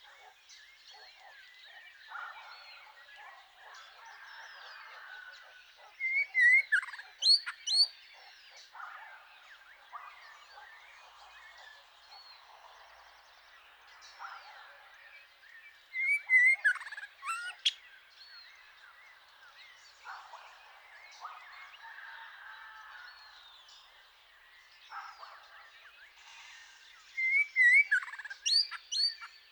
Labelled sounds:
Blue Mockingbird (Melanotis caerulescens)
- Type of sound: song